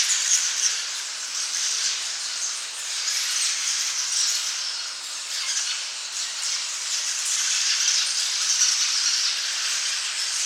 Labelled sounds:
Plume-toed Swiftlet (Collocalia affinis)